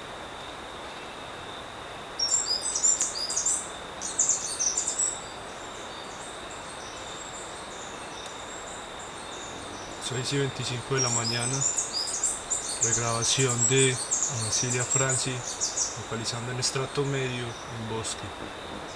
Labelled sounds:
Andean Emerald (Uranomitra franciae)
- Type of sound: song